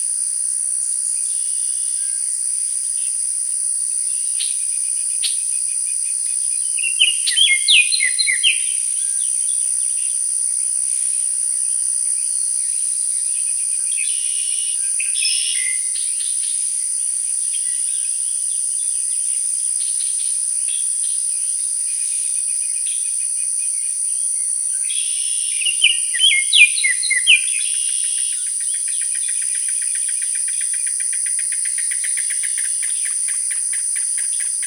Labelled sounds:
Baltimore Oriole (Icterus galbula)